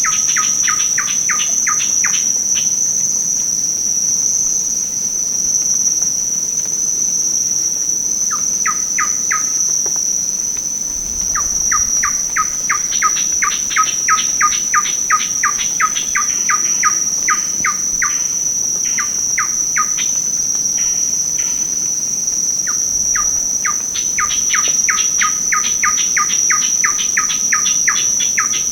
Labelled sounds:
Grey-cheeked Tit-Babbler (Mixornis flavicollis)
- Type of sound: song